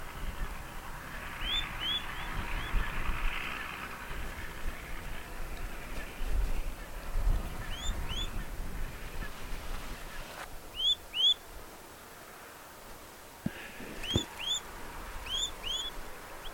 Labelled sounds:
Groundscraper Thrush (Turdus litsitsirupa)
- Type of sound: call, flight call
- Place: North Shewa, Amhara, Ethiopia
- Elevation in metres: 3300
- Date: 2019-10-24 16:30
- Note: 24 October 2019 at Gemessa Gedel, Ethiopia. 3 first call and the bird is on the ground when I approach. 2 last calls is when the bird take off